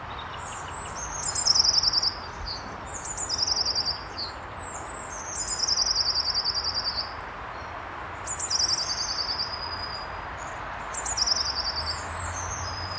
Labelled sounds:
Eurasian Blue Tit (Cyanistes caeruleus)
- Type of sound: song
- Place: Kemmental, Kreuzlingen, Thurgau, Switzerland
- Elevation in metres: 550
- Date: 2021-02-25 16:25